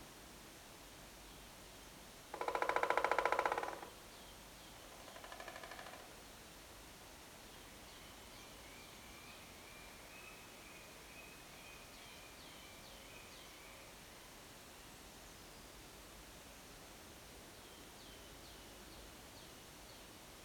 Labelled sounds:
Eurasian Three-toed Woodpecker (Picoides tridactylus)
- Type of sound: drumming